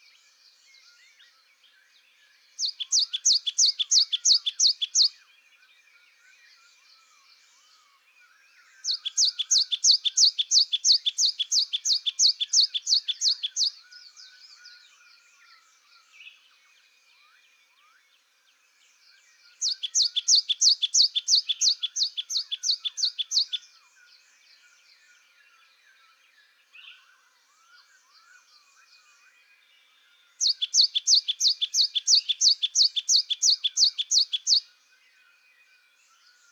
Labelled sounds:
Japanese Tit (Parus minor)
- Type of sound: song